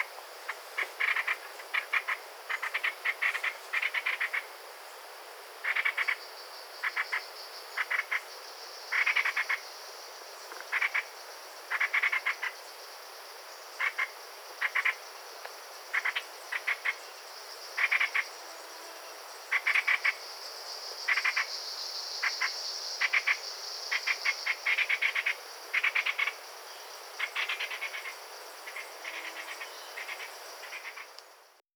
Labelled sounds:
Chestnut-breasted Wren (Cyphorhinus thoracicus)
- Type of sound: call
- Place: Huacamayos ridge, Napo, Ecuador
- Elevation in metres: 2100
- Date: 2023-10-05 10:30